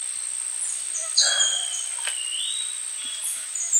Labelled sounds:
Guianan Schiffornis (Schiffornis olivacea)
- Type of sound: song
- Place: Montsinéry-Tonnegrande, Rivière des Cascades, French Guiana
- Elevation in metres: 10
- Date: 2019-03-05 09:00